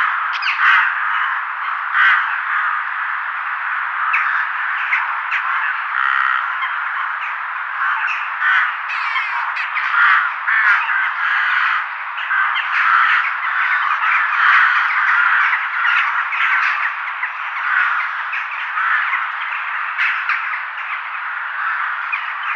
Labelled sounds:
Rook (Corvus frugilegus)